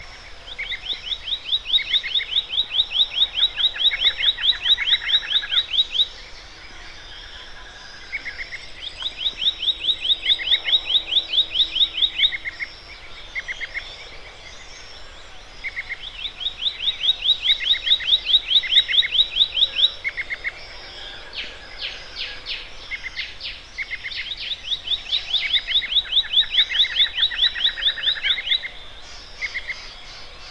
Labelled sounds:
Scrub Greenlet (Hylophilus flavipes)
- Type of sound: song
- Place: Morrocoy NP, Falcon 0 -, Venezuela
- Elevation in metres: 100
- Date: 1997-02-02 06:00